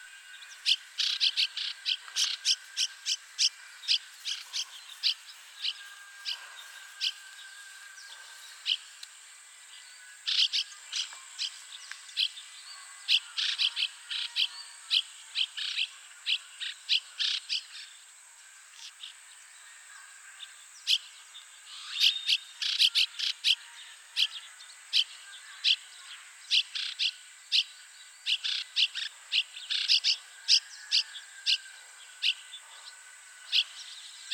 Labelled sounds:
American Cliff Swallow (Petrochelidon pyrrhonota)